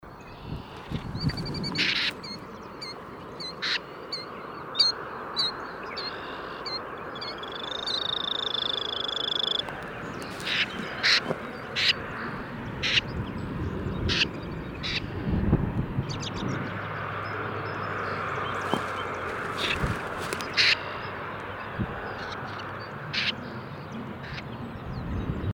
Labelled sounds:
Wilson's Snipe (Gallinago delicata)
- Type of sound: alarm call
- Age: adult
- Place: Woodmont Orchard Hollis, Hillsborough County, New Hampshire, United States
- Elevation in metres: 120
- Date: 2021-03-28 10:00